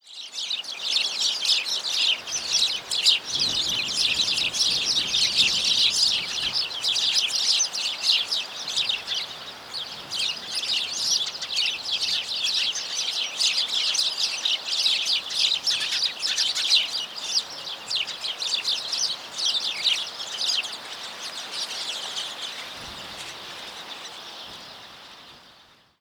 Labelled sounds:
Spanish Sparrow (Passer hispaniolensis)
- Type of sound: alarm call, call, flight call
- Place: Sbikha, Kairouan, Tunisia
- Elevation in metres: 50
- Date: 2016-02-08 17:10